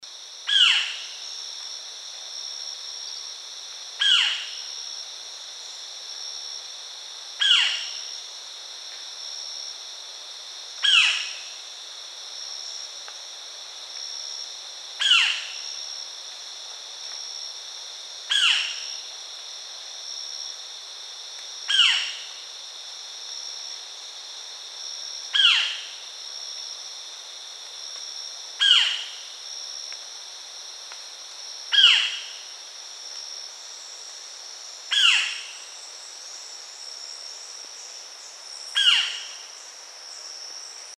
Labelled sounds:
White-bellied Woodpecker (Dryocopus javensis)
- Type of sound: call
- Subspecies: pectoralis
- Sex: female
- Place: Trail to plateau, Samar National Park HQ, Eastern Visayas, Philippines
- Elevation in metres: 260
- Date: 2020-02-23 11:36